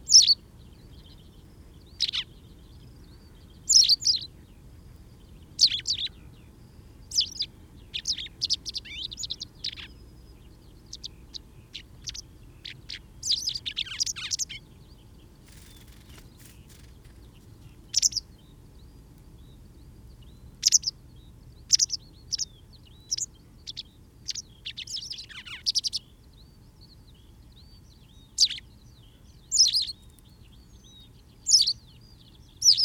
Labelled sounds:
White Wagtail (Motacilla alba)
- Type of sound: song